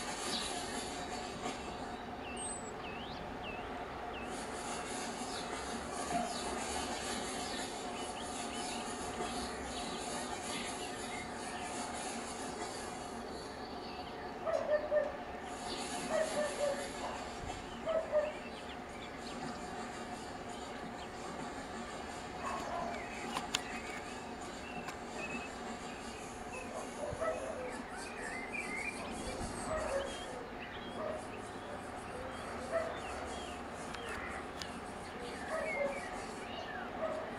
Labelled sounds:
Great Tit (Parus major)
- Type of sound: song